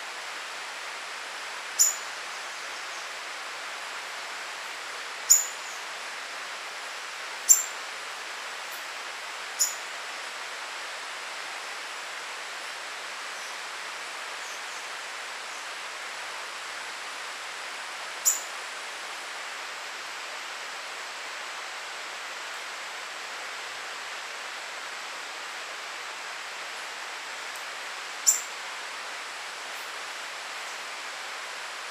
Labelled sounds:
Yellow-olive Flatbill (Tolmomyias sulphurescens)
- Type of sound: call